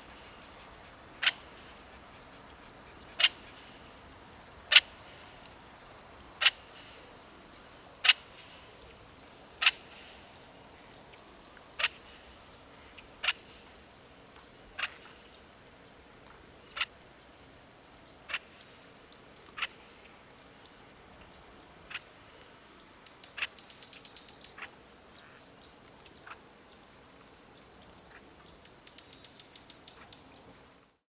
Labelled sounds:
Ringed Kingfisher (Megaceryle torquata)
- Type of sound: flight call